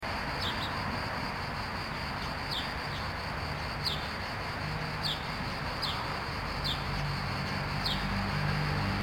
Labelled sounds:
Italian Sparrow (Passer italiae)
- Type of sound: call
- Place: Viareggio, Provincia di Lucca, Toscana, Italy
- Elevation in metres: 0
- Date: 2019-08-06 15:00